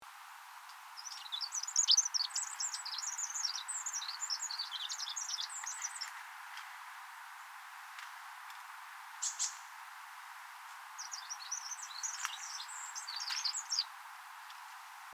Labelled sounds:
Pacific Wren (Troglodytes pacificus)
- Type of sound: song
- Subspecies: pacificus
- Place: Patrick's Point State Park, Humboldt Co., California, United States
- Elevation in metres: 5
- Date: 2009-01-14 15:30